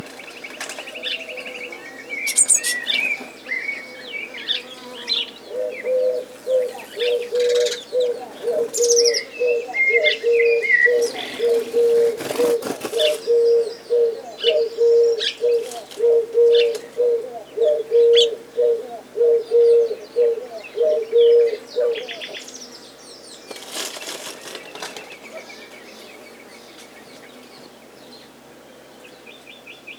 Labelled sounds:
Eurasian Collared Dove (Streptopelia decaocto)
- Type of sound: call, song
- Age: adult
- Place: Hotel El Horcajo (near Montecorto), Málaga, Andalusia, Spain
- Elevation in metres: 440
- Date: 2023-04-18 08:00
- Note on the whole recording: In the hotel garden